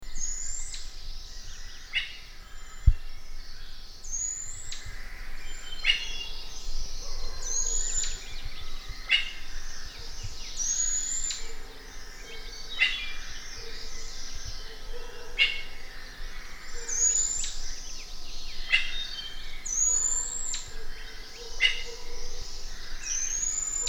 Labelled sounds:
Lady Amherst's Pheasant (Chrysolophus amherstiae)
- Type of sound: call
- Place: nr Wanmu Dujuanyan, east of Lijiang, Yunnan, China
- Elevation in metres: 2700
- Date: 2012-06-10 06:35